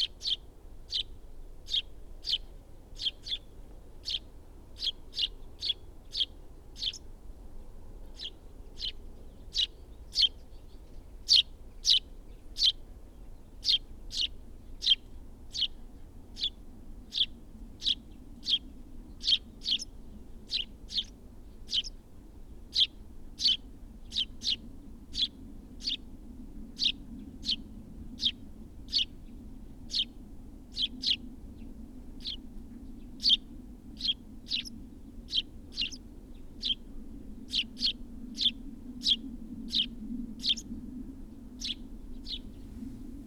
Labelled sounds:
Eurasian Tree Sparrow (Passer montanus)
- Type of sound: call